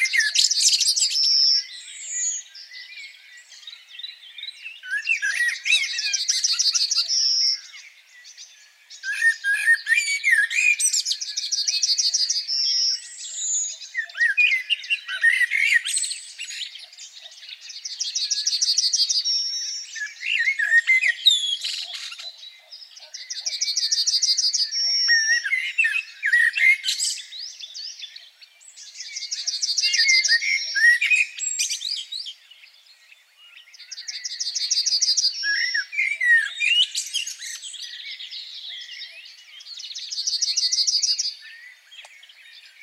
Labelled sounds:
Yellowhammer (Emberiza citrinella)
- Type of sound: song